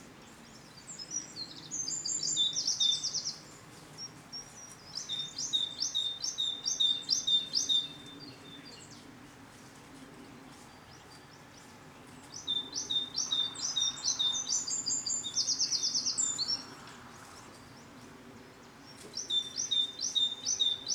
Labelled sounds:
Great Tit (Parus major)
- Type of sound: song